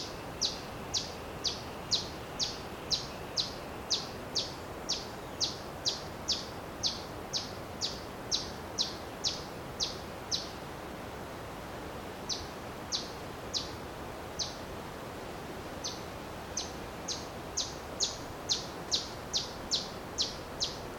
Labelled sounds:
Common Bush Tanager (Chlorospingus flavopectus)